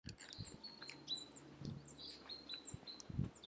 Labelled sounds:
Common Chaffinch (Fringilla coelebs)
- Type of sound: song
- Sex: male
- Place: Chiusi della Verna, Provincia di Arezzo, Toscana, Italy
- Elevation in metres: 1100
- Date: 2017-03-28 12:00